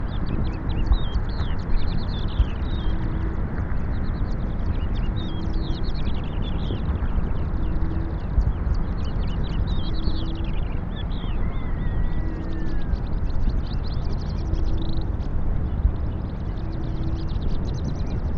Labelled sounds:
Common Buttonquail (Turnix sylvaticus)
- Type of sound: call
- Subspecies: lepurana
- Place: Al Husayni, Sabyaa, Jazan, Saudi Arabia
- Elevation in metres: 60
- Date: 2021-05-15 07:00